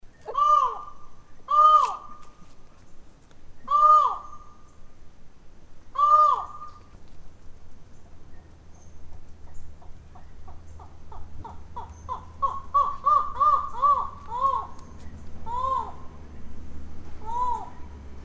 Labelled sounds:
Collared Forest Falcon (Micrastur semitorquatus)
- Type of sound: call
- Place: ~ 1.5km north of San Pancho Nayarit Mexico, Mexico
- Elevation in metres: 40
- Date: 2008-12-15
- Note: same bird spontaneous call